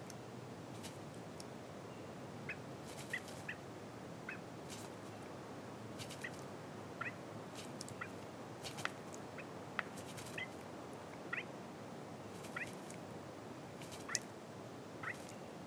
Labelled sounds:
Siberian Jay (Perisoreus infaustus)